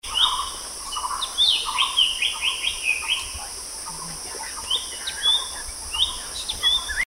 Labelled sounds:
Ashy Drongo (Dicrurus leucophaeus)
- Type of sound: call, song
- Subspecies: bondi
- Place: Kaeng Krachan National Park, KM 26-29, Phetchaburi, Thailand
- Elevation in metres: 750
- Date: 2012-01-25